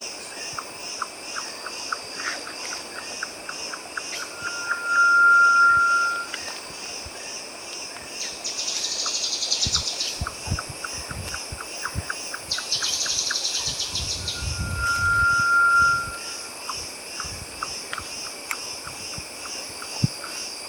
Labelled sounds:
Rail-babbler (Eupetes macrocerus)
- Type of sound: call, song
- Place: Way Titias, Bukit Barisan Selatan NP, Lampung, Sumatra, Indonesia
- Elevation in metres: 1000
- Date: 2009-09-07